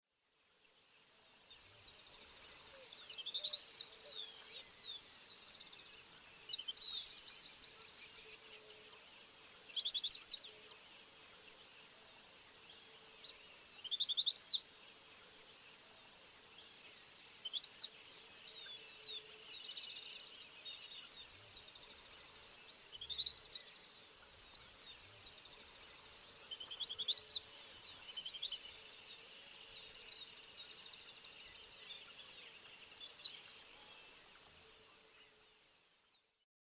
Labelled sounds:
Southern Scrub Flycatcher (Sublegatus modestus)
- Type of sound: song
- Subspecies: brevirostris
- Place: Estancia El Potrero (area Norte), Gualeguaychu, Entre Rios, Argentina
- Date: 2005-10-18